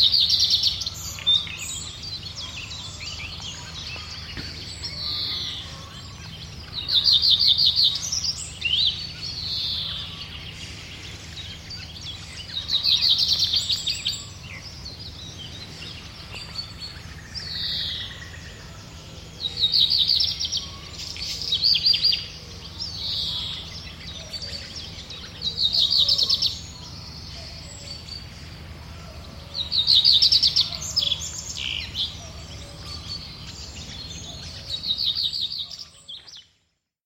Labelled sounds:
Common Redstart (Phoenicurus phoenicurus)
- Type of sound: song